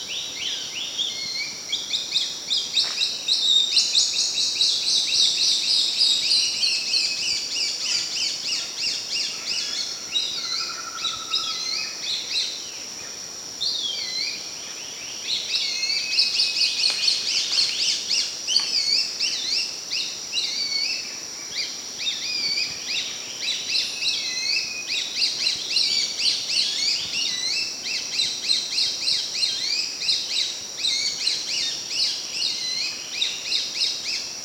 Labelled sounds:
Dusky Broadbill (Corydon sumatranus)
- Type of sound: call
- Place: Pasoh Forest Reserve, Negeri Sembilan, Malaysia
- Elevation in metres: 90
- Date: 1984-08-04 17:40
- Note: Small flock 20m up in trees in tall secondary forest along old logging road